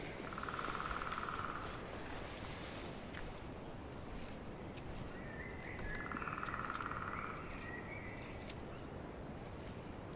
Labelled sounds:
Lesser Spotted Woodpecker (Dryobates minor)
- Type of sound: call
- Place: Region Hannover (near Uetze), Niedersachsen, Germany
- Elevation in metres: 50
- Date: 2021-05-07 19:15